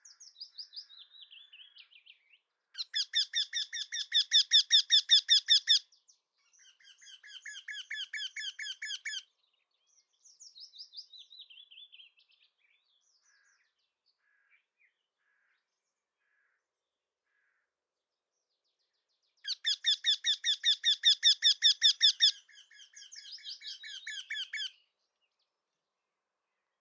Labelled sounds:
Eurasian Wryneck (Jynx torquilla)